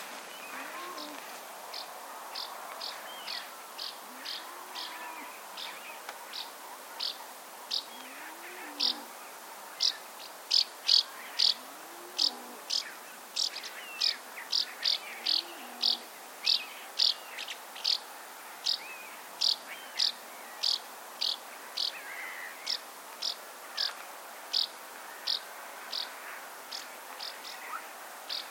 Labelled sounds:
Common House Martin (Delichon urbicum)
- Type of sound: flight call
- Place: Kortrijk, West-Vlaanderen, Vlaanderen, Belgium
- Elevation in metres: 50
- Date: 2015-09-08 11:00